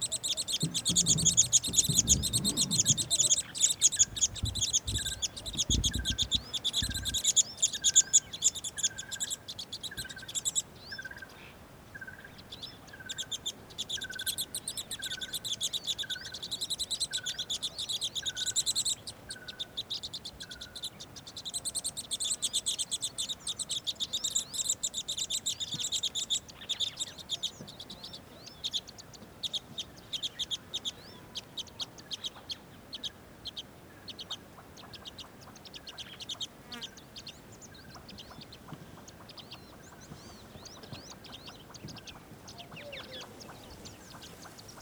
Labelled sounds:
African Silverbill (Euodice cantans)
- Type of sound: song